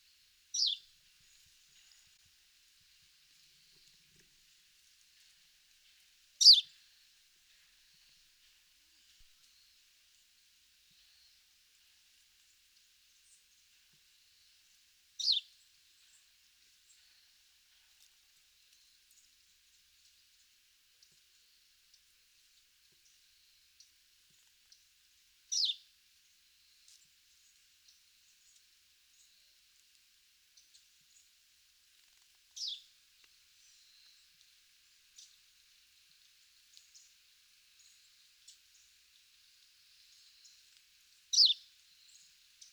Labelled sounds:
Painted Whitestart (Myioborus pictus)
- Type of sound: call
- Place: San Pablo Etla, San Pablo Etla, Oaxaca, Mexico
- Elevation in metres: 1700
- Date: 2020-12-31 09:00